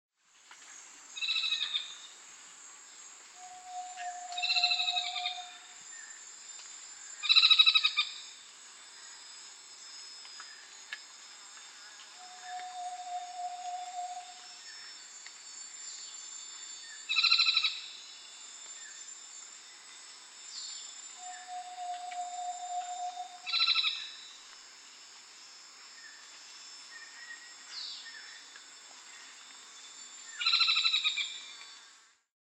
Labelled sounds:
Chestnut-crowned Foliage-gleaner (Automolus rufipileatus)